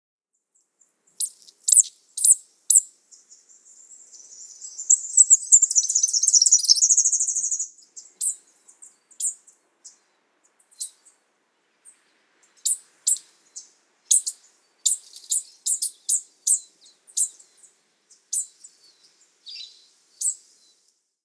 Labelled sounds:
Superb Fairywren (Malurus cyaneus)
- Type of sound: call, song
- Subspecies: cyanochlamys
- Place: Spring Creek Reserve, Kiama, New South Wales, Australia
- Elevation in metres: 10
- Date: 2017-07-17 10:00